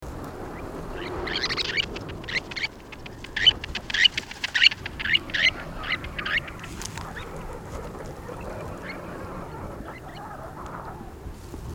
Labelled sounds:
Rock Sandpiper (Calidris ptilocnemis)
- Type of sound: call
- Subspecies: ptilocnemis
- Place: Tolstoi Point, St. Paul Island, Alaska, United States
- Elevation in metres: 20
- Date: 2013-05-27 22:50
- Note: Natural vocalization; calls as one bird aggressively chased another low over dry, rolling tundra. Lots of wind noise in this cut